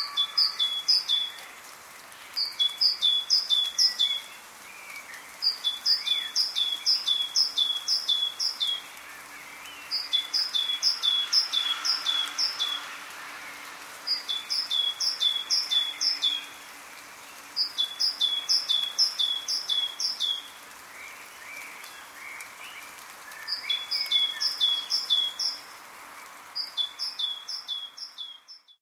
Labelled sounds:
Great Tit (Parus major)
- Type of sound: song